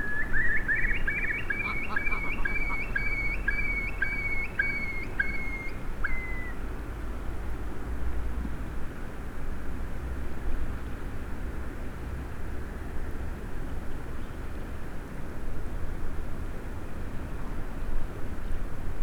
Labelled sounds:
Greylag Goose (Anser anser)